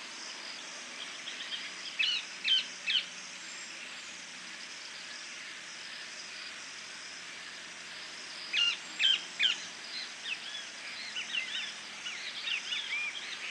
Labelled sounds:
Black-hooded Antwren (Formicivora erythronotos)